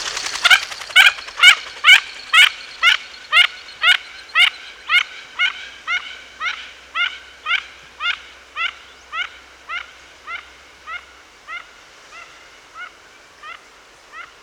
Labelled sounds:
Mandarin Duck (Aix galericulata)
- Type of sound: call, flight call, nocturnal flight call, birds taking off
- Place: Marais de Maincourt (near Dampierre-en-Yvelines), Yvelines, Île-de-France, France
- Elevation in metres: 100
- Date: 2023-02-18 18:00